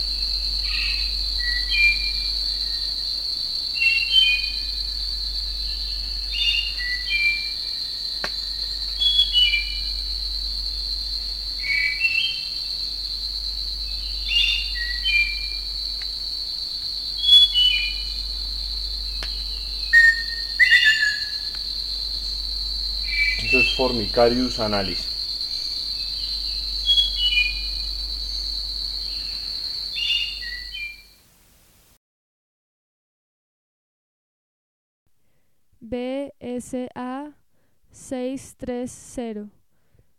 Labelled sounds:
Black-faced Antthrush (Formicarius analis)
- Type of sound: song